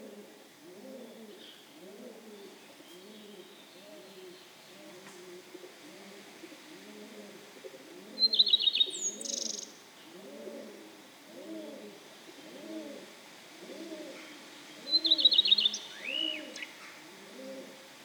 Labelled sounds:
Common Redstart (Phoenicurus phoenicurus)